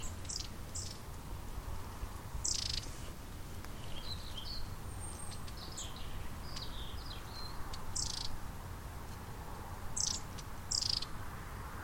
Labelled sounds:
Long-tailed Tit (Aegithalos caudatus)
- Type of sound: call
- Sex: female, male
- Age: adult
- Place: Felsőpetény, Rétság District, Nógrád County, Hungary
- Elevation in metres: 200
- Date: 2016-03-04 12:11
- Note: A pair were making contact calls while building their nest on a tree overgrown by some creepers. Deciduous woodland next to an arable field